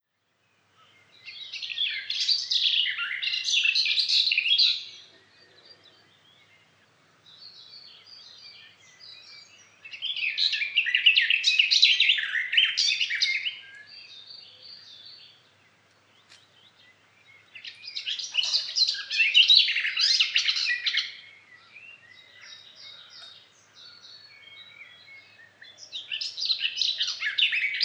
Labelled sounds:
Garden Warbler (Sylvia borin)
- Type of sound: song
- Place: Östhammar, Östhammar Municipality, Uppsala län, Sweden
- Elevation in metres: 10
- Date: 2022-05-22 07:00